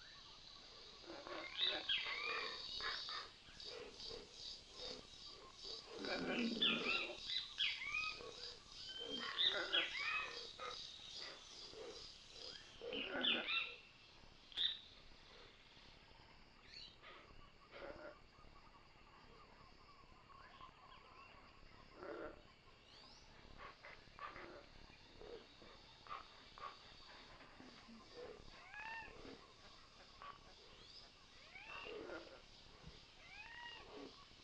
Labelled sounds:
Hoatzin (Opisthocomus hoazin)
- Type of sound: call